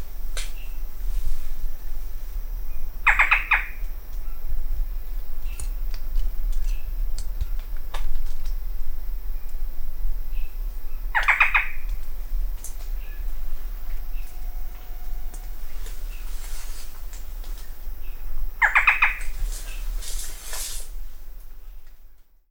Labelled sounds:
Barred Forest Falcon (Micrastur ruficollis)
- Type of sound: song